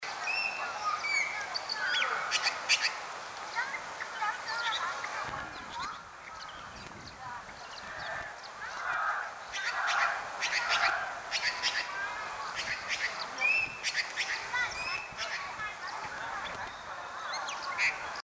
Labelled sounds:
Red-billed Blue Magpie (Urocissa erythroryncha)
- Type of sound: call
- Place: open area near Shaolin Monastery, Mount Song, Henan, China
- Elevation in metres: 550
- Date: 2013-05-04 17:19